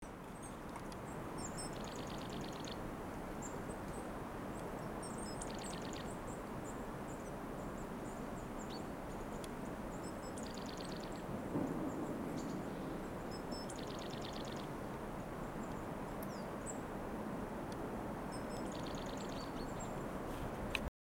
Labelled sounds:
Willow Tit (Poecile montanus)
- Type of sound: subsong
- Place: Promyshlennaya St (near Dubna), Gorod Dubna, Moscow Oblast, Russian Federation
- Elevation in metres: 130
- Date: 2023-12-22 10:33